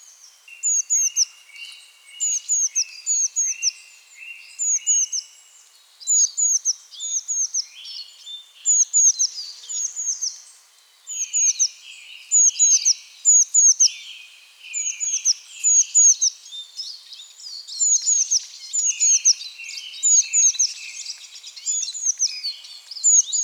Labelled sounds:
Eurasian Blue Tit (Cyanistes caeruleus)
- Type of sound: call, song, "tsiu-siu-siu"
- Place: Włodawa, włodawski, lubelskie, Poland
- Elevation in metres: 170
- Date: 2019-03-19 09:00